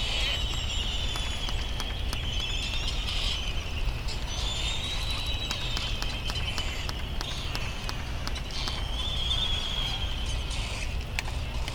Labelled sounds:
Laysan Albatross (Phoebastria immutabilis)